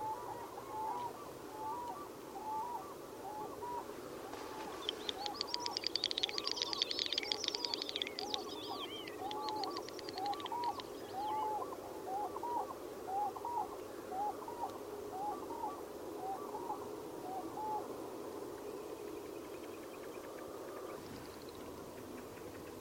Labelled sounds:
Great Snipe (Gallinago media)
- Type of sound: song